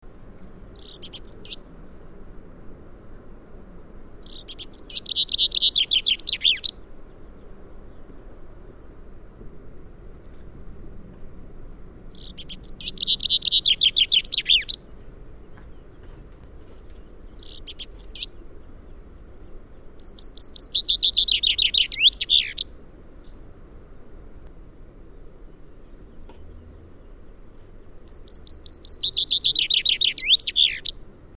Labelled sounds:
Common Chaffinch (Fringilla coelebs)
- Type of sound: song
- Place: F65 - GEDRE, Ayrues, France
- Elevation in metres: 1200
- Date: 2010-06-01